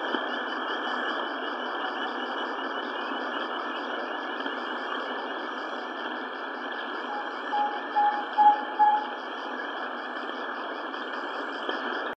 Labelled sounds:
Rainforest Scops Owl (Otus rutilus)
- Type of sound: song